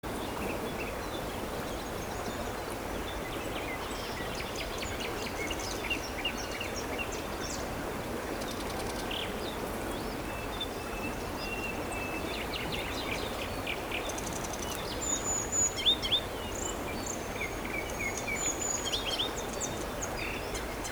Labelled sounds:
Thrush Nightingale (Luscinia luscinia)
- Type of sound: song
- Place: Temirlan, Ordabasy District, South Kazakhstan, Kazakhstan
- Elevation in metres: 280
- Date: 2014-05-15 06:00